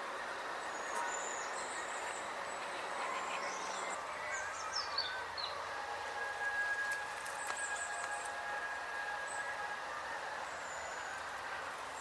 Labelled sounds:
European Robin (Erithacus rubecula)